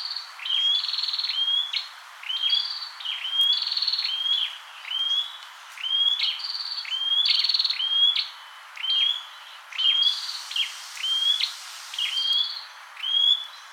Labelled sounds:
Ashy Tailorbird (Orthotomus ruficeps)
- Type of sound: song